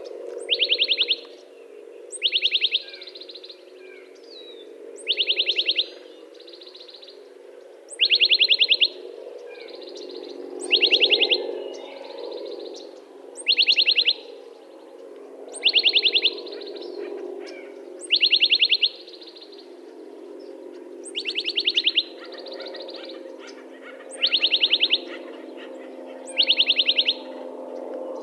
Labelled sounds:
Oak Titmouse (Baeolophus inornatus)
- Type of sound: song